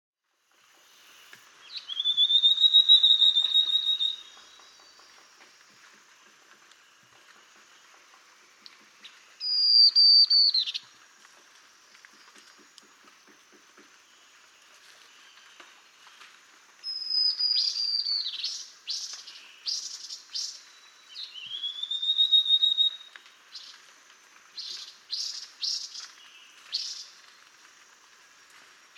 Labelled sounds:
Grey-throated Babbler (Stachyris nigriceps)
- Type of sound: call, song
- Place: Base of Old road to Fraser's Hill. The Gap, Pahang, Malaysia
- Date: 2014-05-27 08:00